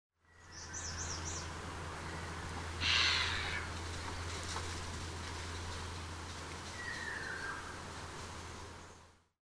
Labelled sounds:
Giant Coua (Coua gigas)
- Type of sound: call
- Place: Zombitse-Vohibasia National Park, Toliara, Madagascar
- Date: 2012-10-19 09:00